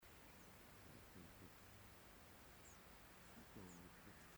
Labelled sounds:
Olive-backed Pipit (Anthus hodgsoni)
- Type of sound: call, flight call
- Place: Harden Quarries, Penistone, South Yorkshire, England, United Kingdom
- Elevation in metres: 400
- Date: 2017-10-09 08:05
- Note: Unseen migrant initially assumed to be Tree Pipit until I listened to the recording. ID eventually confirmed using Ralph Martin's sonogram analysis formula (see the avesrares website)